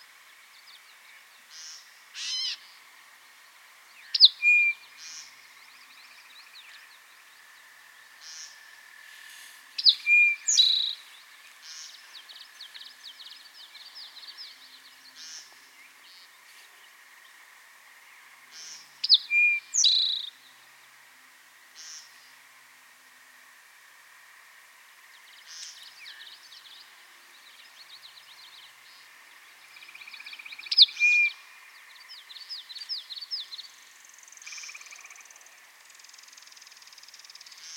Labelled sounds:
Eastern Towhee (Pipilo erythrophthalmus)